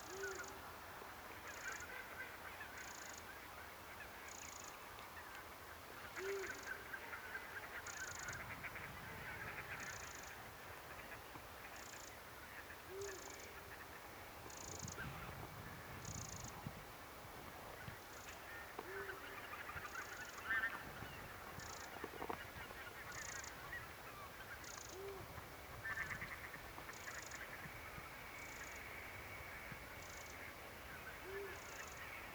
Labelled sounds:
Eurasian Eagle-Owl (Bubo bubo)